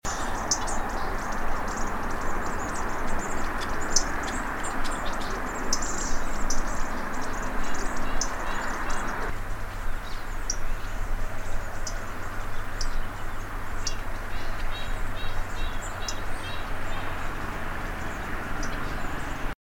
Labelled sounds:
MacGillivray's Warbler (Geothlypis tolmiei)
- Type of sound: call
- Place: Swan Lake, Victoria, Vancouver Island, BC, Canada
- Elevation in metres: 30
- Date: 2012-09-02 07:20